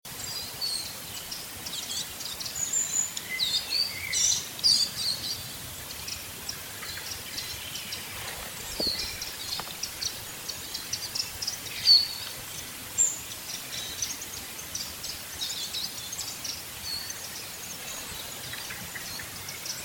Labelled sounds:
Coal Tit (Periparus ater)
- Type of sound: call
- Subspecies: ater
- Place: Turkey Belgrad Ormanı, İstanbul, Turkey
- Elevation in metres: 220
- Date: 2008-12-29 10:30